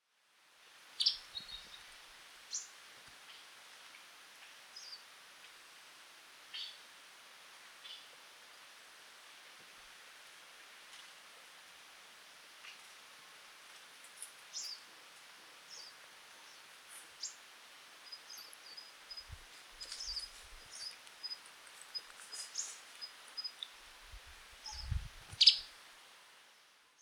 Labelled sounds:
Greyish-crowned Leafbird (Chloropsis lazulina)
- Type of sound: call
- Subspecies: melliana
- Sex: female
- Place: Forest between Na Pe and Na Sao, Khamkeuth, Bolikhamsai, Laos
- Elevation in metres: 1200
- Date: 2024-01-27 15:30
- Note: Two "chir-rup" calls by a female-type feeding in a tree; high-pitched background species unknown